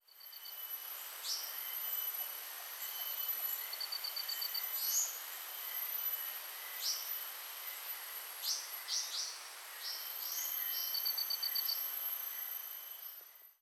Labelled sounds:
Scarlet-breasted Flowerpecker (Prionochilus thoracicus)
- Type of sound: call
- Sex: male
- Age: adult
- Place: San Kala Khiri national park, Thailand
- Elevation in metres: 100
- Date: 2023-05-20 11:30